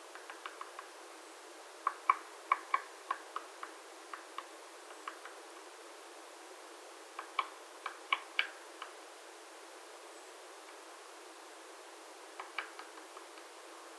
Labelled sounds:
Great Spotted Woodpecker (Dendrocopos major)